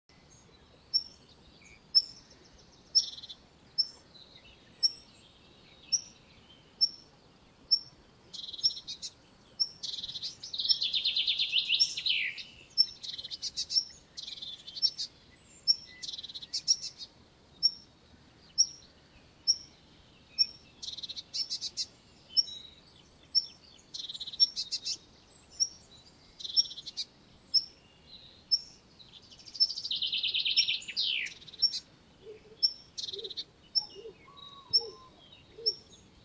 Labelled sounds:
Tree Pipit (Anthus trivialis)
- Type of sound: alarm call
- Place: Oder-Spree (near Storkow (Mark)), Brandenburg, Germany
- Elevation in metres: 40
- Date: 2019-06-03 05:12